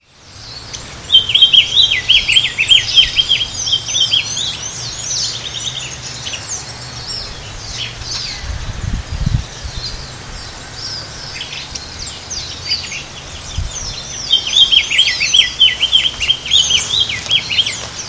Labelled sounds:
Diademed Tanager (Stephanophorus diadematus)
- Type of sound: song
- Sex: male
- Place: Parque do Caracol, Canela, Rio Grande do Sul, state, Brazil
- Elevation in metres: 700
- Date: 2013-10-30 09:00
- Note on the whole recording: Male singing perched on the tree near the forest